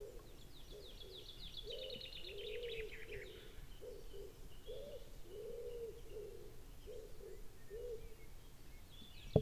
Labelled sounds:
Common Wood Pigeon (Columba palumbus)
- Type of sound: song
- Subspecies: azorica
- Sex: male
- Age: adult
- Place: Pau Velho, Praia da Vitória, Azores, Portugal
- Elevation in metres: 440
- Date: 2023-07-03 19:50